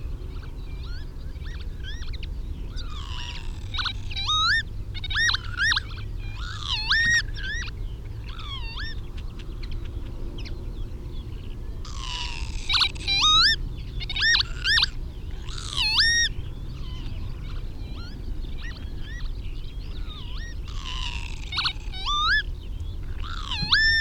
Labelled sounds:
Northern Lapwing (Vanellus vanellus)
- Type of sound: song